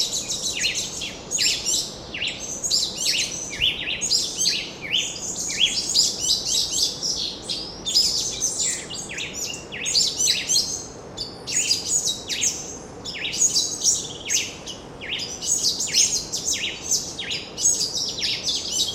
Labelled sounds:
Ochre-breasted Tanager (Chlorothraupis stolzmanni)
- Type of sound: song